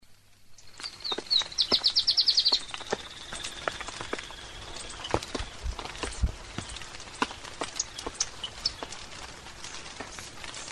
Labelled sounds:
Black-crested Warbler (Myiothlypis nigrocristata)
- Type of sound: call, song
- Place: Podocarpus National Park, Ecuador
- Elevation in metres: 3000
- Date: 2005-12-25 10:00